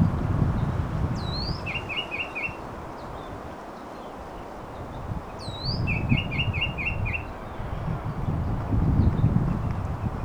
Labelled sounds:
Chestnut-vented Warbler (Curruca subcoerulea)
- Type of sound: call